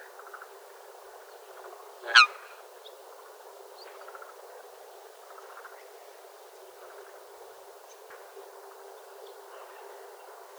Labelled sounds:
Black Swan (Cygnus atratus)
- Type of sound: call
- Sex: male
- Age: adult
- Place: Gillman, City of Port Adelaide Enfield, South Australia, Australia
- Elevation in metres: 0
- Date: 2022-10-15 08:00
- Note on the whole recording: Highpass filter 400 hz to 12db. Recording shortened but time intervals between each call note was not shortened. An adult pair swimming on a large pond . One bird (male?)raises head skywards to sound a single call several times with lengthy intervals between each sound. Female bird ? remains close to its partner but does not call . The dominant frog species calling is Limnodynastes tasmaniensis